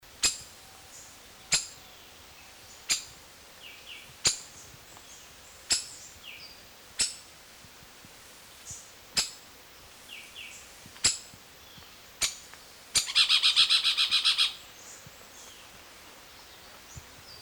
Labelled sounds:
Smoky-brown Woodpecker (Leuconotopicus fumigatus)
- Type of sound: call
- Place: Rio Bravo Research Area, Orange Walk Dist., Belize
- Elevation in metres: 100
- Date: 1994-03-05
- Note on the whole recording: Single-note calls and chatter